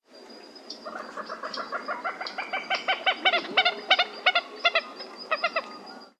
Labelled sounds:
Common Gallinule (Gallinula galeata)
- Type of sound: call
- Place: Villa Rica Coffee plantations, Pasco, Peru
- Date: 2008-08-02 12:30
- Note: ID certainty 100%. (Archiv. tape 536 side A track 25 seq. B)